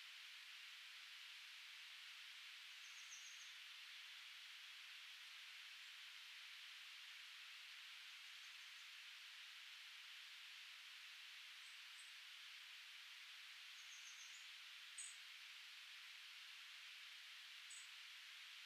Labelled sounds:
Red-breasted Flycatcher (Ficedula parva)
- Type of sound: song